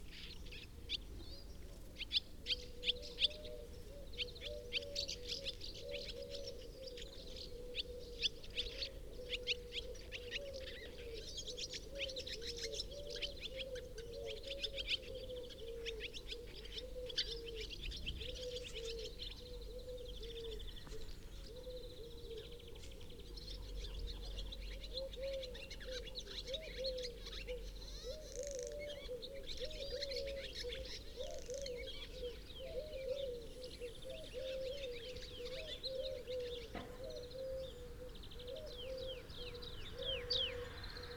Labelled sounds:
Barn Swallow (Hirundo rustica)
- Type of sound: call, flight call
- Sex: female, male
- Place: Ryedale District (near Helperthorpe), North Yorkshire, England, United Kingdom
- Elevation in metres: 80
- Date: 2014-07-30 05:58
- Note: Swallow song and calls ... not filtered ... parabolic